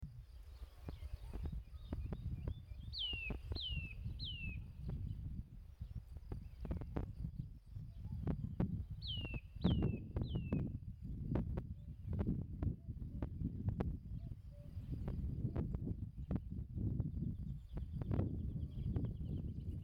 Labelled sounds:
Eurasian Nuthatch (Sitta europaea)
- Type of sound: call
- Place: Sierra de Béjar (near Candelario), Salamanca, Castilla y León, Spain
- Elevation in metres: 1300
- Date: 2017-04-14 10:00
- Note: Es un camino con pino de Valsain a ambos lados y un canal de agua. Altitud aproximada de 1240 msnm